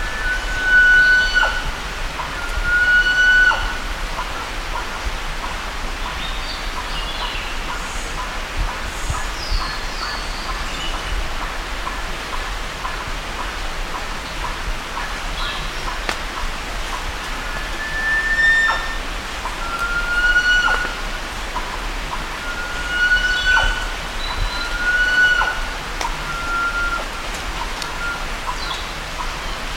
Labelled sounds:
Cauca Guan (Penelope perspicax)